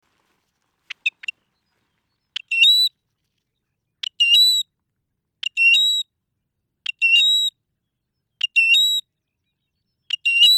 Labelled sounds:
American Golden Plover (Pluvialis dominica)
- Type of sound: call
- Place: Ikroavik Lake, Barrow, North Slope Borough, Alaska, United States
- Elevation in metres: 10
- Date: 2013-06-13 12:40
- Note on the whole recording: alarm calls from a male bird sitting on a nest on fairly dry tundra mixed with small pools of water